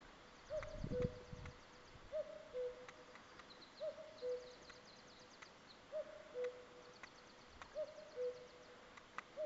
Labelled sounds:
Marsh Tit (Poecile palustris)
- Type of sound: song
- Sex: male
- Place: Gornomariyskiy rayon, Mari El Republic, Russian Federation
- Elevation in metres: 80
- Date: 2013-05-19 15:00